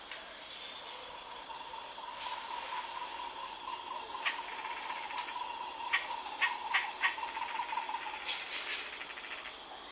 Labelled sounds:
Green Ibis (Mesembrinibis cayennensis)
- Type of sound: flight call
- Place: Alto dos Ypes, Mogi-Guaçu-SP, Brazil
- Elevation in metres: 650
- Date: 2018-07-15 08:47